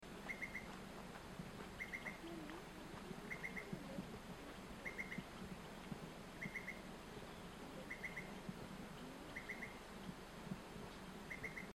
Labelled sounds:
Striated Pardalote (Pardalotus striatus)
- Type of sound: call
- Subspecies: uropygialis
- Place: Kakadu, Roper Gulf Shire, Northern Territory, Australia
- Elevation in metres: 80
- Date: 2017-04-12 11:00
- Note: A bird calling from trees beside the track. Sounds like it could be Striated Pardalote